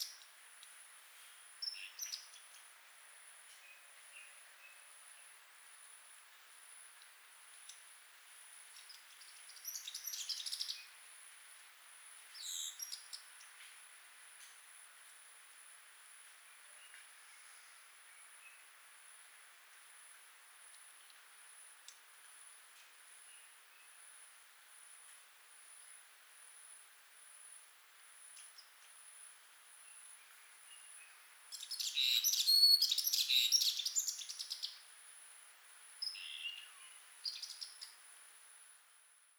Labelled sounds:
Thick-billed Weaver (Amblyospiza albifrons)
- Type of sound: song